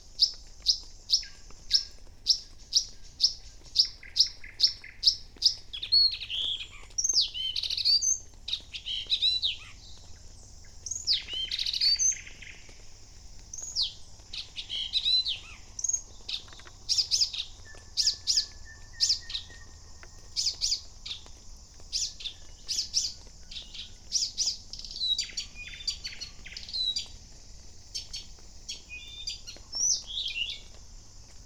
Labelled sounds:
Blyth's Reed Warbler (Acrocephalus dumetorum)
- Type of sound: song